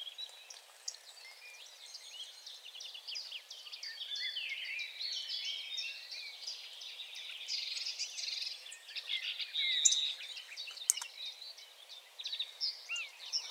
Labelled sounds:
Yellowhammer (Emberiza citrinella)